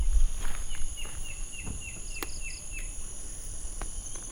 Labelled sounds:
Winchell's Kingfisher (Todiramphus winchelli)
- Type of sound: call
- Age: adult
- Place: Rosario, Agusan del Sur, Caraga, Philippines
- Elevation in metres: 90
- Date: 2019-03-20 17:40
- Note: Pair present